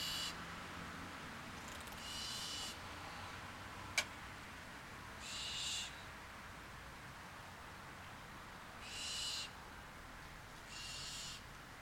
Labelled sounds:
Western Barn Owl (Tyto alba)
- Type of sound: begging call